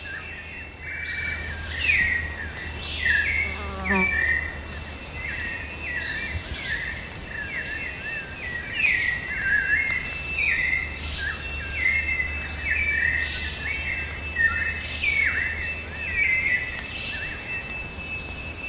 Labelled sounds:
White-necked Thrush (Turdus albicollis)
- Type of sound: song
- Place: PP Urugua-i, Misiones, Argentina
- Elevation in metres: 320
- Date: 2018-12-01 09:00